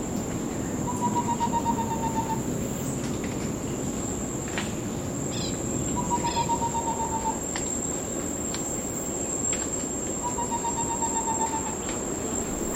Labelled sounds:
Chestnut-winged Babbler (Cyanoderma erythropterum)
- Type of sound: song